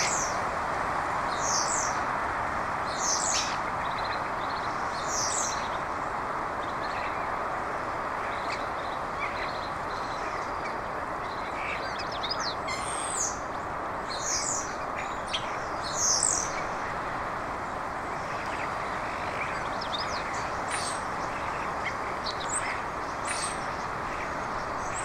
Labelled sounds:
Common Starling (Sturnus vulgaris)
- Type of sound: song